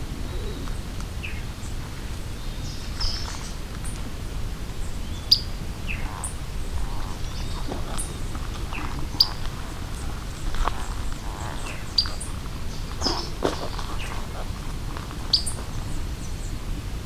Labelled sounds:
Snowy-throated Kingbird (Tyrannus niveigularis)
- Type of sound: call?